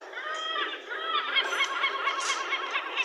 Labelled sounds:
Lesser Black-backed Gull (Larus fuscus)
- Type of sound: call
- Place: Maarssen, Maarssen, Utrecht, Netherlands
- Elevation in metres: 10
- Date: 2017-05-05 11:00
- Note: Group of 4 adults on top of apartment building; seemingly greeting calls